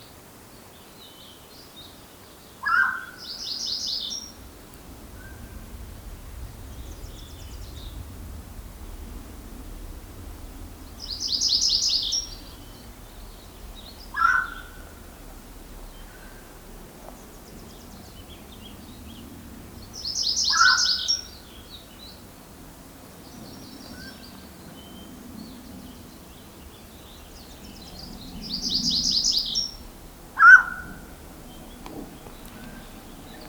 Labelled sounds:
Mountain Quail (Oreortyx pictus)
- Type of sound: call
- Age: adult
- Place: Loney Meadow, Nevada County, California, United States
- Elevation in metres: 1800
- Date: 2021-05-26 11:00
- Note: Audio Technica mic Tascam DR-05 Audacity